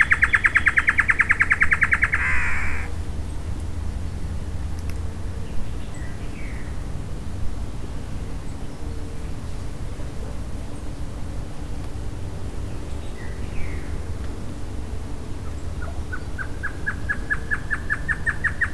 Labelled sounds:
Great Antshrike (Taraba major)
- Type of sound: song